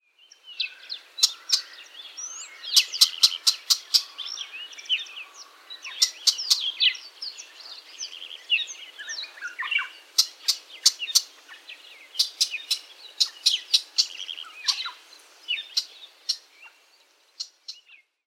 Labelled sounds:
Red-backed Shrike (Lanius collurio)
- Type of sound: alarm call
- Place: City of Matlosana (near Dupperspos), Southern DC, North West, South Africa
- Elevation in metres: 1500
- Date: 2021-02-12 08:00
- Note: Itting on branch on side of thorn tree